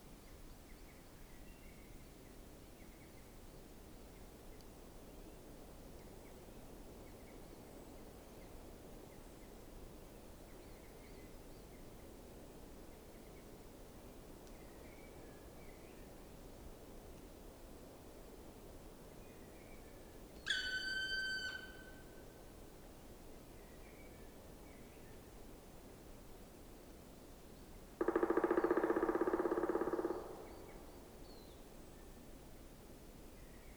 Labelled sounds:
Black Woodpecker (Dryocopus martius)